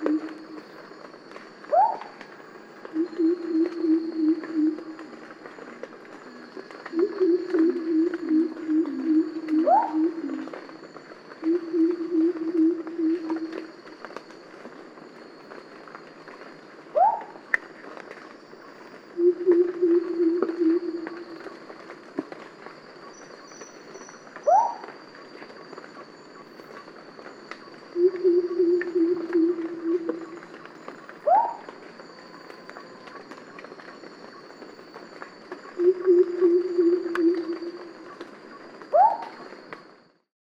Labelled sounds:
Sunda Scops Owl (Otus lempiji)
- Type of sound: song